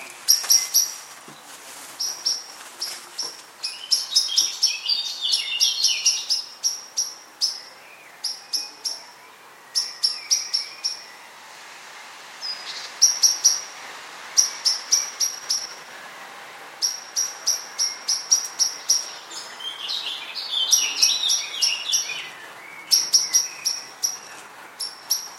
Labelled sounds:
Common Blackbird (Turdus merula)
- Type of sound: call
- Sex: female
- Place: Woluwe-Saint-Pierre, Bruxelles, Belgium
- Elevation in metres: 50
- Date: 2015-07-19 14:40